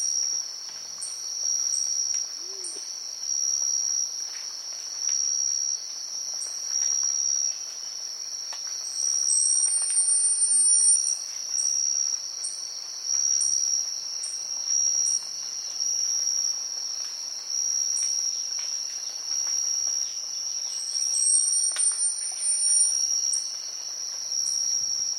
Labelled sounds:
Timor Stubtail (Urosphena subulata)